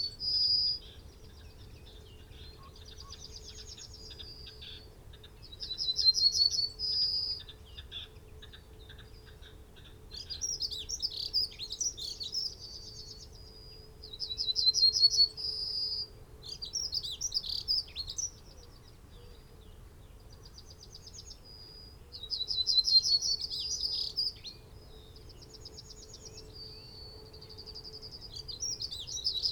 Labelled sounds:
Yellowhammer (Emberiza citrinella)
- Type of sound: song